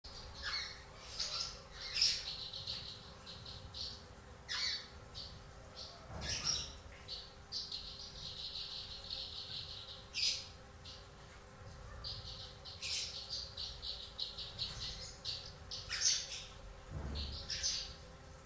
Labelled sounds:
Eurasian Crag Martin (Ptyonoprogne rupestris)
- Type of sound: call, flight call, song
- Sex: female, male
- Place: almonaster la real, huelva, andalucía, Spain
- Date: 2017-05-02
- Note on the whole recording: Gran colonia de la especie instalada en la iglesia de un pequeño pueblo de la sierra rodeado de bosques